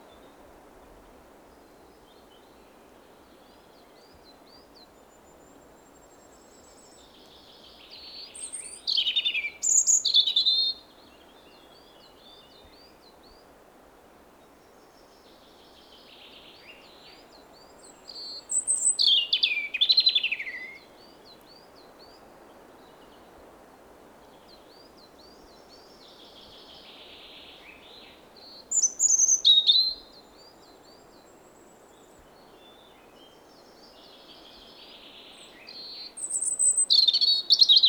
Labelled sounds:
European Robin (Erithacus rubecula)
- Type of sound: song